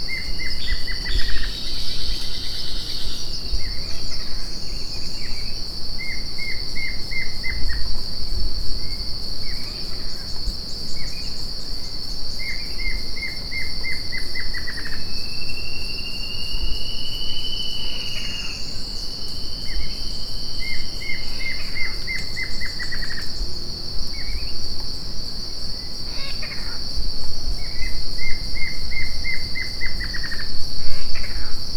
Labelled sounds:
Plain Antvireo (Dysithamnus mentalis)
- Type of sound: song